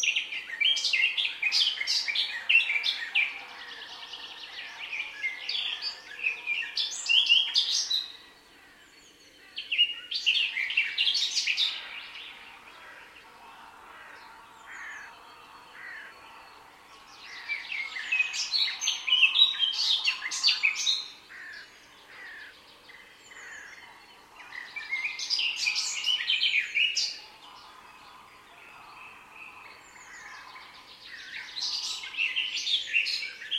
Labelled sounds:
Garden Warbler (Sylvia borin)